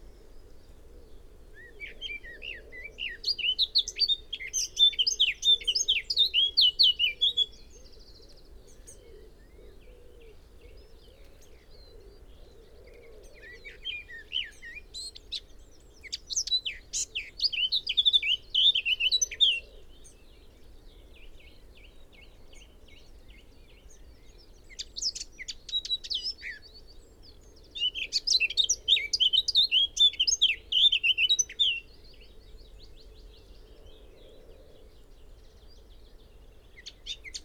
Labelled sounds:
Eurasian Blackcap (Sylvia atricapilla)
- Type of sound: song